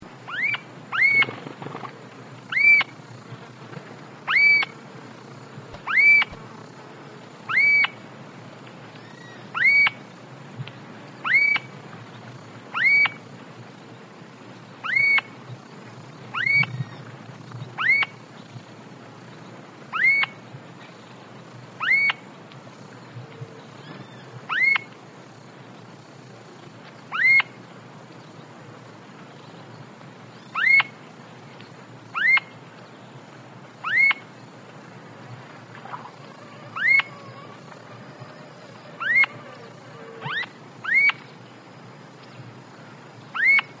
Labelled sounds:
Rufous-tailed Jacamar (Galbula ruficauda)
- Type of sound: call
- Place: General location in Beni department, Beni, Bolivia
- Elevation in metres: 125
- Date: 1998-06-20 16:33